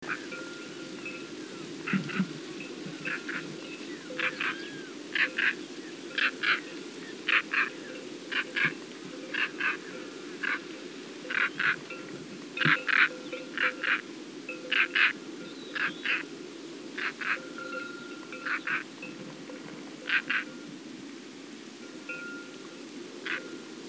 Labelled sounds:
European Roller (Coracias garrulus)
- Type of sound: call
- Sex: male
- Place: Tajo - Salor (near Monroy), Cáceres, Extremadura, Spain
- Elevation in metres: 400
- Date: 1995-06-29